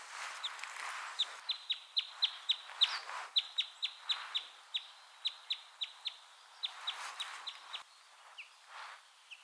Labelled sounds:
Red Crossbill (Loxia curvirostra)
- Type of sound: flight call
- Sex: male
- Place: Great Britain (near Glen Tanar), Aberdeenshire, Scotland, United Kingdom
- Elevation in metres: 300
- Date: 2020-03-19 10:00